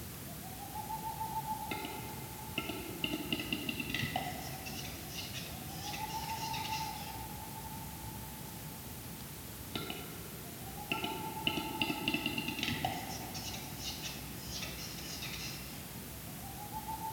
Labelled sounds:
Western Capercaillie (Tetrao urogallus)
- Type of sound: song